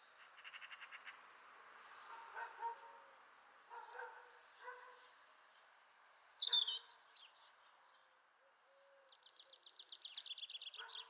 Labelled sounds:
European Robin (Erithacus rubecula)
- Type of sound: song